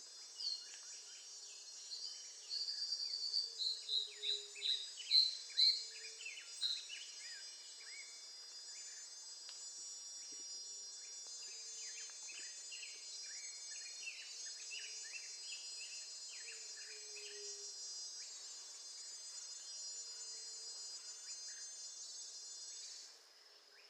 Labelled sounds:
Canyon Wren (Catherpes mexicanus)